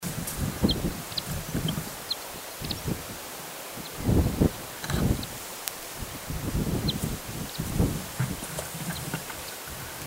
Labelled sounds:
Thick-billed Longspur (Rhynchophanes mccownii)
- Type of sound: song
- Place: Pawnee National Grassland, Colorado, United States
- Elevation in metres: 1400
- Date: 2010-04-25
- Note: A bit windy out here in Pawnee country